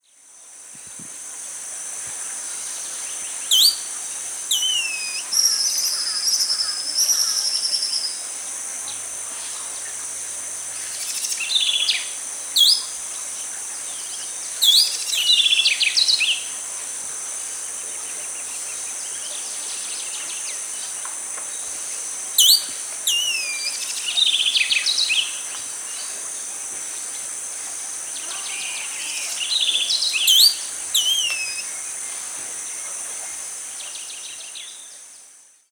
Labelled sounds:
Pink-throated Becard (Pachyramphus minor)
- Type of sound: call
- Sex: female
- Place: Roura, Beauséjour, French Guiana
- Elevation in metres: 110
- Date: 2019-12-29 08:00